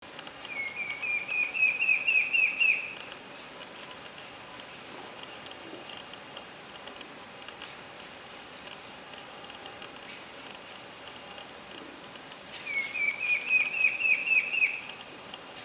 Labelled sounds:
Sooty Antbird (Percnostola fortis)
- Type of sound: song
- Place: Purus River, Boca do Acre, State of Amazonas, Brazil
- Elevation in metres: 150
- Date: 2016-05-18 08:00
- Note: FCF01771 - Fonoteca Casa da Floresta